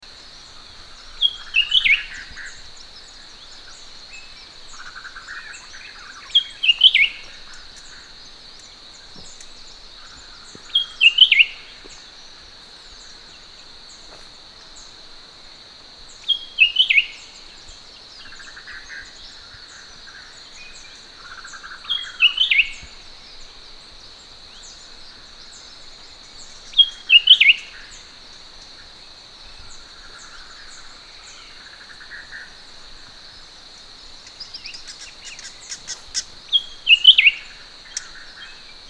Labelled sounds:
Kretschmer's Longbill (Macrosphenus kretschmeri)
- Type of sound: song
- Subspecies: kretschmeri
- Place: Amani Mountain Reserve, Tanga, Tanzania
- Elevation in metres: 1100
- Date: 2017-10-16 10:20
- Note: Probably same bird as XC429883